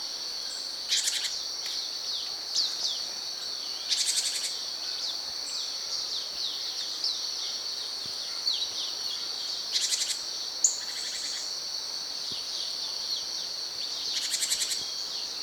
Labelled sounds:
Cinereous Tit (Parus cinereus)
- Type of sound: call
- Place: Subo, Apui, Alor, Indonesia
- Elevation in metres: 1100
- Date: 2009-12-04 08:00